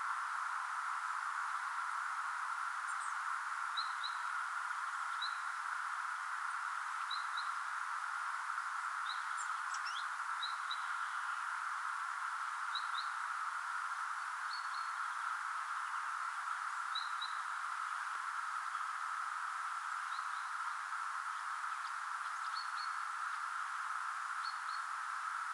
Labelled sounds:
Great Tit (Parus major)
- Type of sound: call